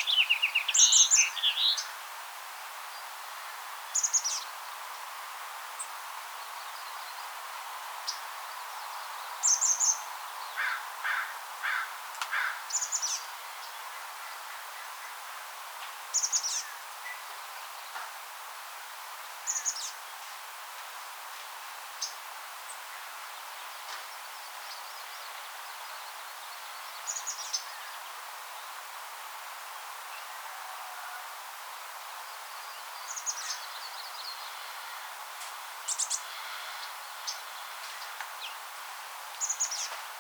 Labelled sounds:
Chestnut-backed Chickadee (Poecile rufescens)
- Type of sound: call